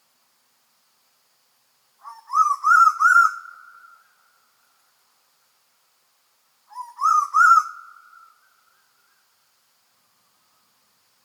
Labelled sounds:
Pacific Koel (Eudynamys orientalis)